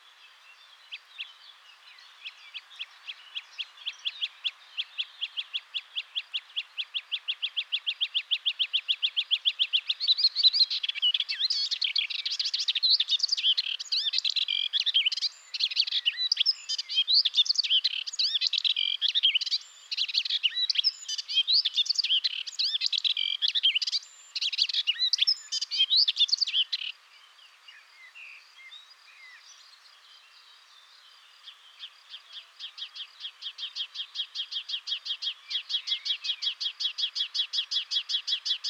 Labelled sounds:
Melodious Warbler (Hippolais polyglotta)
- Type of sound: song